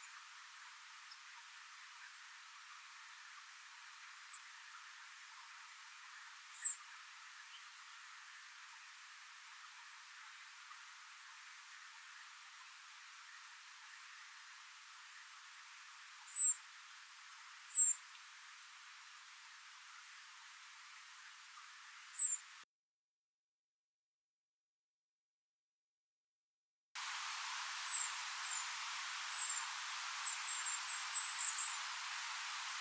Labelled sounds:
European Robin (Erithacus rubecula)
- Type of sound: begging call